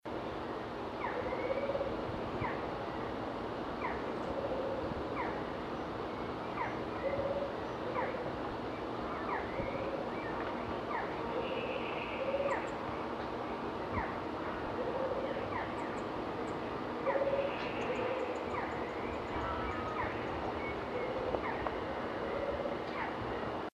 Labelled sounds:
Rufous-capped Motmot (Baryphthengus ruficapillus)
- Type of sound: song
- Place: Parque Estadual dos Pireneus, Pirenópolis, Goiás, Brazil
- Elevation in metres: 1300
- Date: 2006-08-26 18:16
- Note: DCB 546-4b